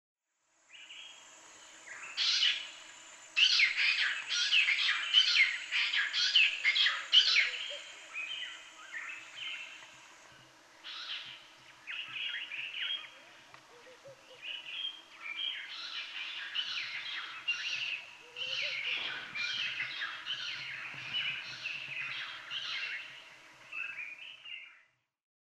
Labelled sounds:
Hartlaub's Spurfowl (Pternistis hartlaubi)